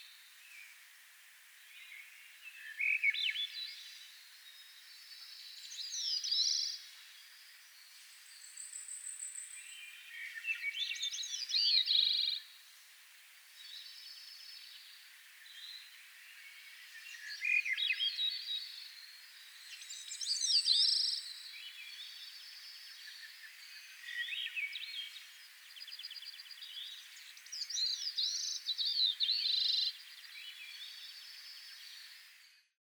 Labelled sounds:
Bicknell's Thrush (Catharus bicknelli)